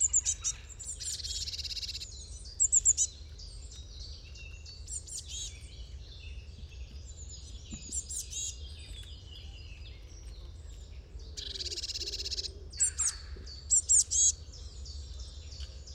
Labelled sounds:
Eurasian Blue Tit (Cyanistes caeruleus)
- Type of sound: call